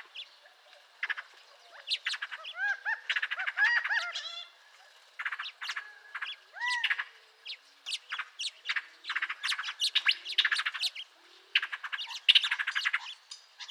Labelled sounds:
Curve-billed Thrasher (Toxostoma curvirostre)
- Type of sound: interaction calls